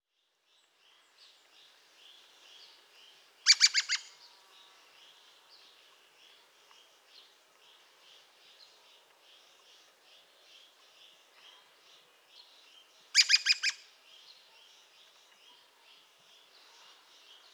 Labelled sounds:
Black-throated Thrush (Turdus atrogularis)
- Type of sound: call
- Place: Almora (near Kaligaon), Kumaon Division, Uttarakhand, India
- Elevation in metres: 1600
- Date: 2023-11-29 08:30
- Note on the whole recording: The recording is trimmed by a few seconds from the original version, and a highpass filter is applied. After applying the filter, it was normalized to -3 dB in Ocenaudio. Fade-in and Fade-out effects were applied as well. A Black-throated Thrush was recorded on the morning of November 29, '23. The bird was perched high on an empty conifer. The bird was calling naturally throughout and before the recording. The habitat consisted of a coniferous forest with dry grasses adjacent to a hillside. The weather was clear, and the temperature was below 15C